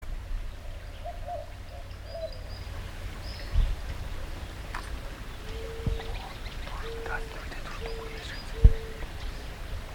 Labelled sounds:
Zenaida Dove (Zenaida aurita)
- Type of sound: song
- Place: Puerto Plata, Dominican Republic
- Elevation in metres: 60
- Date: 2015-01-24 15:00